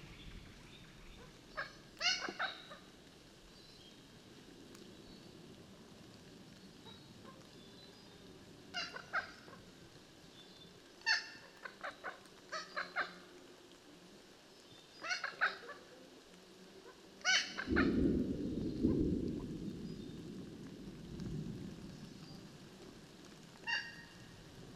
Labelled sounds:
Thick-billed Parrot (Rhynchopsitta pachyrhyncha)
- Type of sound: call